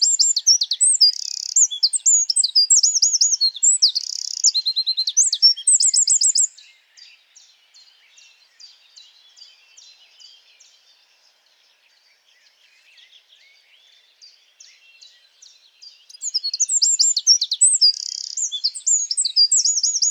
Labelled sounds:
Eurasian Wren (Troglodytes troglodytes)
- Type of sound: song